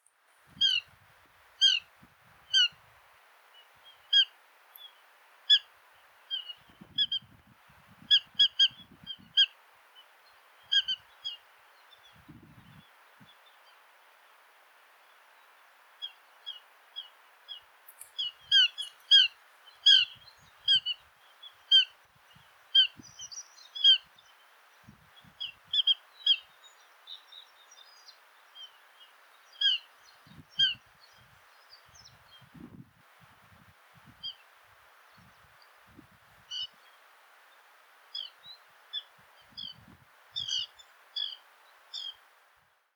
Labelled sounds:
Small Pratincole (Glareola lactea)
- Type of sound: call
- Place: Mekong Rapids near Ban Dong Sa, Savannakhet, Laos
- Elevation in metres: 120
- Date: 2024-03-15 17:30
- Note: A few birds calling near breeding site - alarm call?